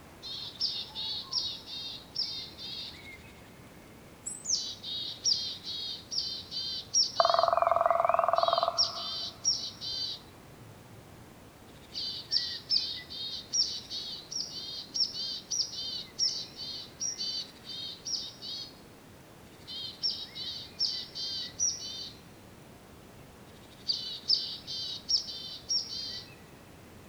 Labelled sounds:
Willow Tit (Poecile montanus)
- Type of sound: call
- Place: Kõima, Pärnu City, Pärnu County, Estonia
- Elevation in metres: 30
- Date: 2024-03-30 13:30